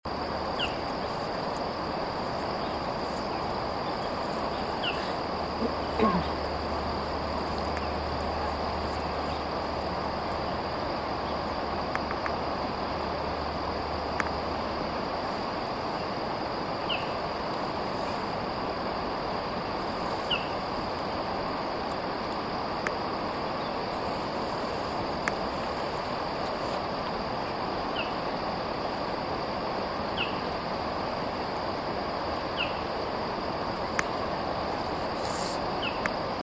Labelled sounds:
Magnificent Bird-of-paradise (Diphyllodes magnificus)
- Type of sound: call
- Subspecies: chrysopterus
- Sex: male
- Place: Anji Valley nr Mt Hagen Enga province, Papua New Guinea
- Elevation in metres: 2000
- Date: 2014-04-16 07:00
- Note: This is the usual "chig" contact call of this species